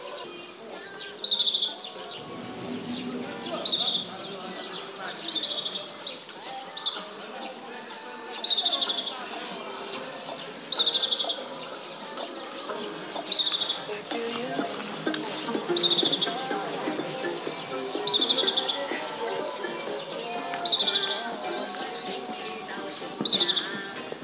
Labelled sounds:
Grey-capped Greenfinch (Chloris sinica)
- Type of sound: song
- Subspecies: sinica
- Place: Xuanzhong Si (Temple), Jiaocheng, Shanxi Province, China
- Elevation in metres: 1000
- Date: 2017-05-15 07:00